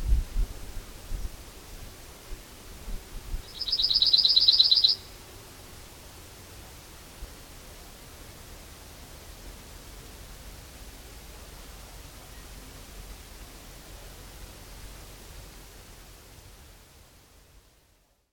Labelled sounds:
Cirl Bunting (Emberiza cirlus)
- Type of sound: song